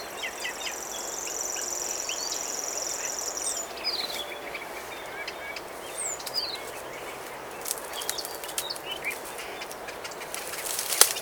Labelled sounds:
Common Grasshopper Warbler (Locustella naevia)
- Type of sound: song